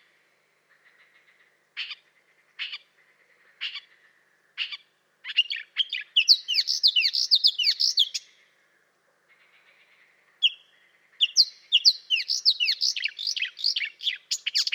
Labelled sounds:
Marsh Warbler (Acrocephalus palustris)
- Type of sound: song